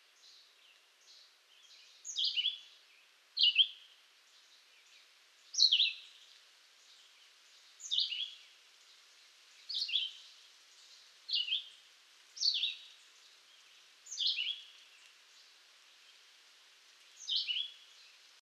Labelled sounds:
Philadelphia Vireo (Vireo philadelphicus)
- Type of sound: song